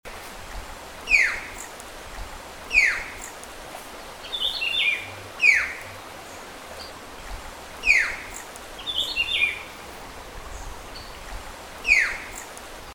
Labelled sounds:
Black-chested Jay (Cyanocorax affinis)
- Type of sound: call
- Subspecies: affinis
- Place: Granja Villa Luz / Guadalupe, Huila, Colombia
- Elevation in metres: 900
- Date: 2021-03-20 10:30